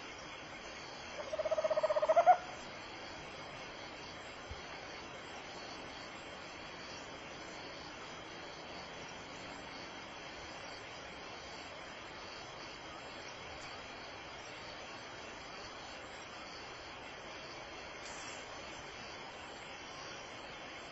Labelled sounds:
Tropical Screech Owl (Megascops choliba)